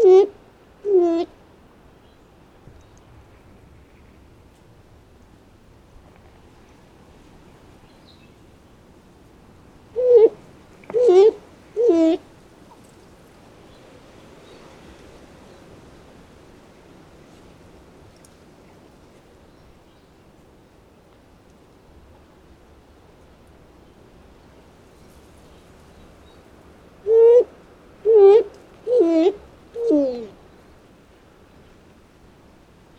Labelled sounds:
Lesser Roadrunner (Geococcyx velox)
- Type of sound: song